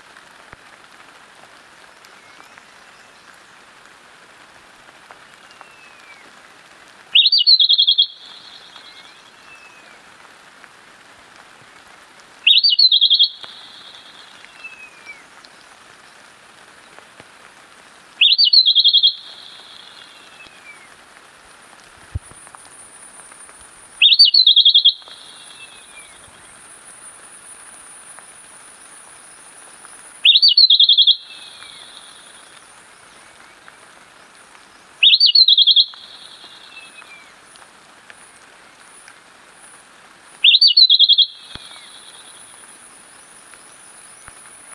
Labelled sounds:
Mishmi Wren-Babbler (Spelaeornis badeigularis)
- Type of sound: song